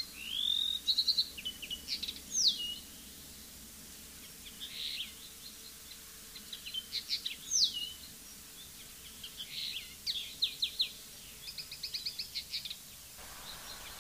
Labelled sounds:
Common Linnet (Linaria cannabina)